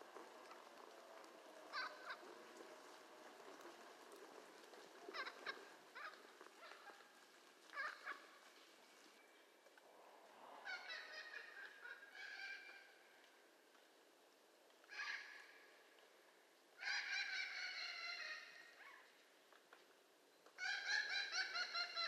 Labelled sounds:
Thick-billed Parrot (Rhynchopsitta pachyrhyncha)
- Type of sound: call